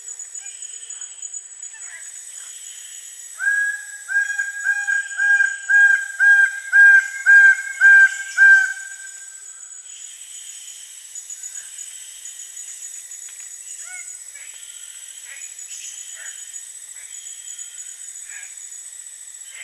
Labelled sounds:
Greater Bird-of-paradise (Paradisaea apoda)
- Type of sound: call